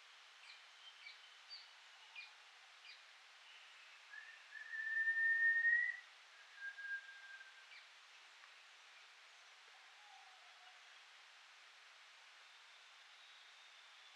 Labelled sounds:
Western Striolated Puffbird (Nystalus obamai)
- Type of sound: call